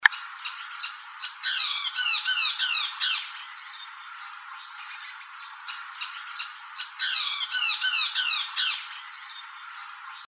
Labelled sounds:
Grey-capped Flycatcher (Myiozetetes granadensis)
- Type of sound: call
- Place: Finca San Jorge, Morelia/Caquetá, Colombia
- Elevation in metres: 240
- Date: 2020-08-15 10:30